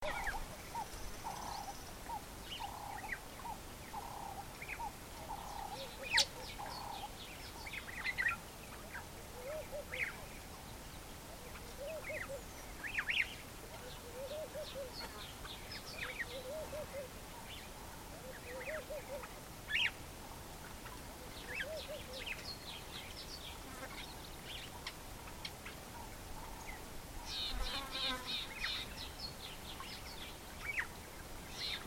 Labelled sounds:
Pale-winged Starling (Onychognathus nabouroup)
- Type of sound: call
- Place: Graaff-Reinet, Western District, Eastern Cape, South Africa
- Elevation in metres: 950
- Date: 2020-08-20 10:00